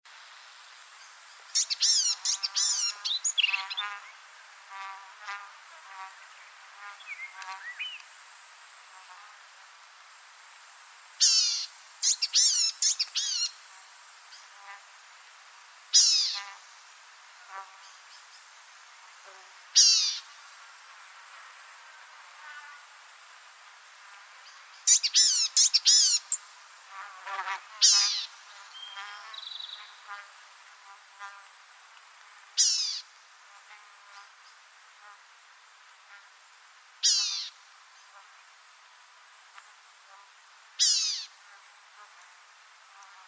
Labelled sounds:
Blue-grey Gnatcatcher (Polioptila caerulea)
- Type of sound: call, song
- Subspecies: obscura
- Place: Los Manzanos, Sierra San Pedro Martir, Baja California, Mexico
- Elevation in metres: 1300
- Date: 2001-06-14 15:10
- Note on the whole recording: complex, varied song phrases and calls; second recording of this individual